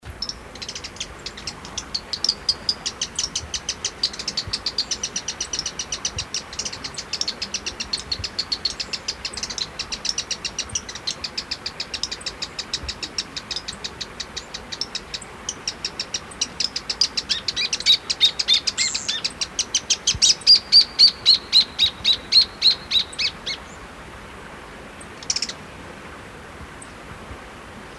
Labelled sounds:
Streak-fronted Thornbird (Phacellodomus striaticeps)
- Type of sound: call, song
- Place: Salta: Finca El Candado, Argentina
- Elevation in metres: 2850
- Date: 2009-03-27 16:20
- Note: Seen well. Tape ref. B 667-678